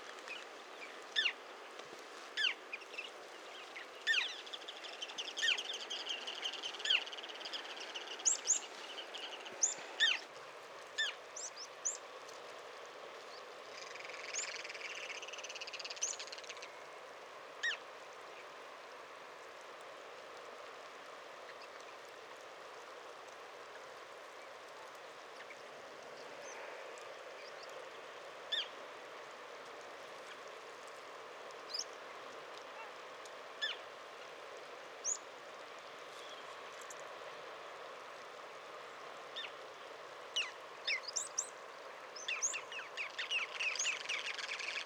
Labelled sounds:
Ruddy Turnstone (Arenaria interpres)